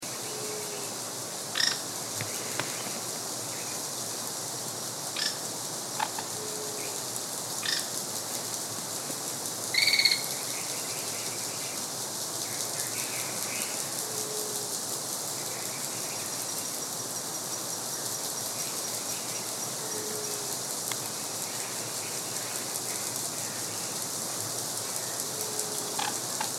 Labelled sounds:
Eye-ringed Tody-Tyrant (Hemitriccus orbitatus)
- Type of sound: song
- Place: Reserva Ecológica de Guapi Açu (REGUA), RJ, Brazil
- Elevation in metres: 30
- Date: 2014-09-14 08:43
- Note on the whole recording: Sparsely delivered bursts of song from a flittering individual in subcanopy along the trail. Noise below 100Hz filtered, and signal amplified several dB